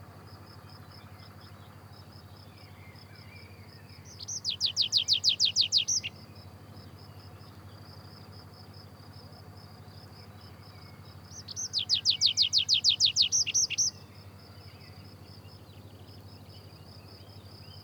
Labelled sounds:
Tree Pipit (Anthus trivialis)
- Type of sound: song